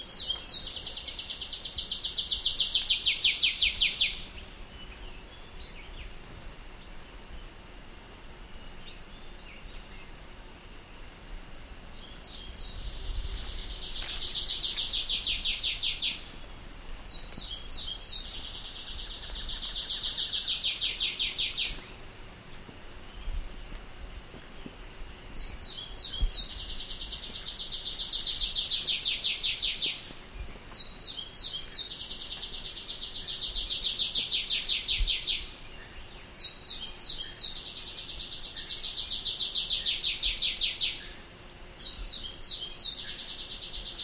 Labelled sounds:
Buff-rumped Warbler (Myiothlypis fulvicauda)
- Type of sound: song
- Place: Otanche, Boyacá, Otanche, La Ye, Serranía de las Quinchas, Colombia
- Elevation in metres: 1450
- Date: 2006-01-07 17:37